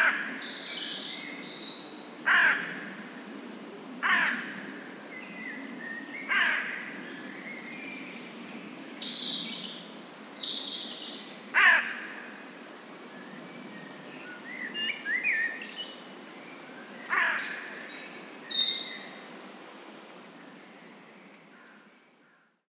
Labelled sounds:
Carrion Crow (Corvus corone)
- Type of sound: alarm call